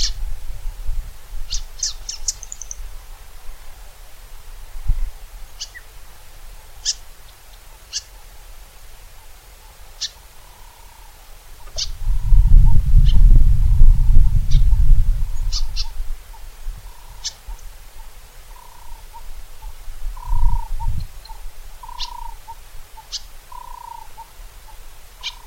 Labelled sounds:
Pearl-breasted Swallow (Hirundo dimidiata)
- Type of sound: call